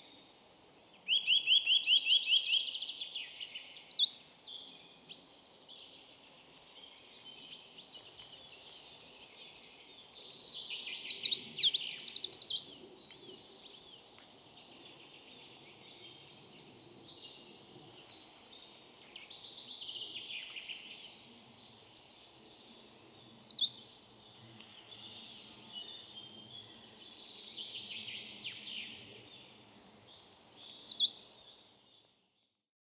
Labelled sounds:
Eurasian Treecreeper (Certhia familiaris)
- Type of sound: song